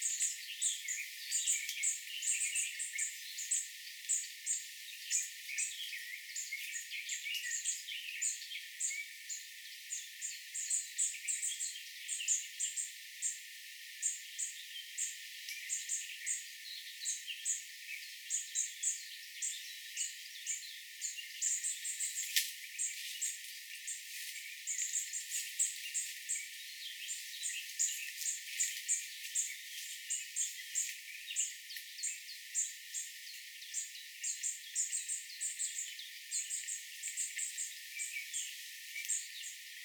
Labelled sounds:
Hawfinch (Coccothraustes coccothraustes)
- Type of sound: call